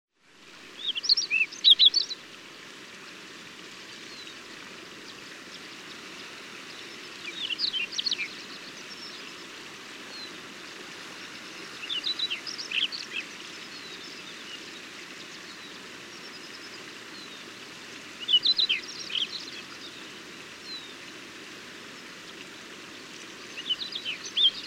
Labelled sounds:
Chinese Rubythroat (Calliope tschebaiewi)
- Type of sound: song
- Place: Kanda Shan pass, Nangqian, Qinghai, China
- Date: 2019-07-13 10:00